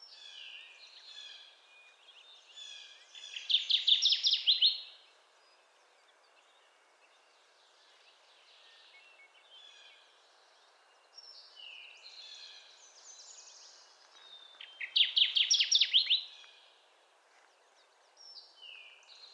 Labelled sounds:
Kirtland's Warbler (Setophaga kirtlandii)
- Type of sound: song